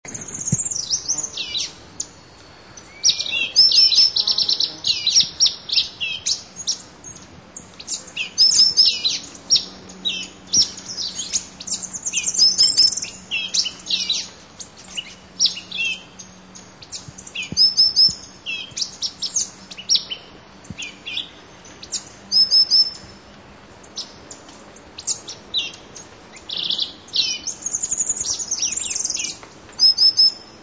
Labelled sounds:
Orange-bellied Euphonia (Euphonia xanthogaster)
- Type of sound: song
- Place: Lower road, near Pinas, El Oro, Ecuador
- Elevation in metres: 900
- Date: 1990-07-15